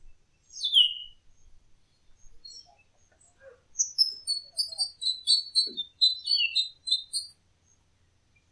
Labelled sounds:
Andaman Bulbul (Brachypodius fuscoflavescens)
- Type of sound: song
- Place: Chidiya Tapu, South Andaman, Andaman and Nicobar Islands, India
- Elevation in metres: 80
- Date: 2019-05-02 10:00